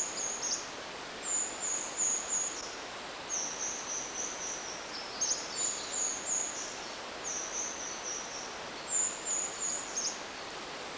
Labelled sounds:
Madagascar Mannikin (Lepidopygia nana)
- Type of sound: call